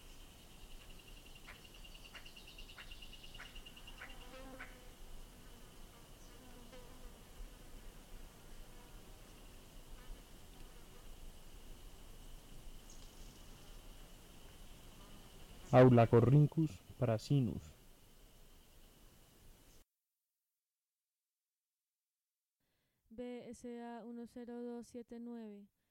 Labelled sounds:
White-throated Toucanet (Aulacorhynchus albivitta)
- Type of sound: song